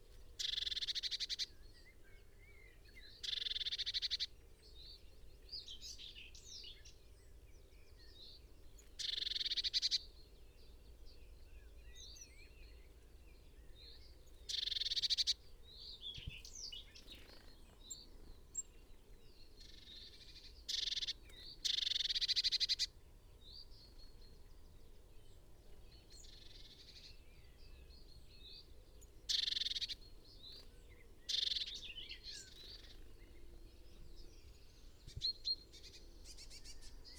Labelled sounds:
Eurasian Blue Tit (Cyanistes caeruleus)
- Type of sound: call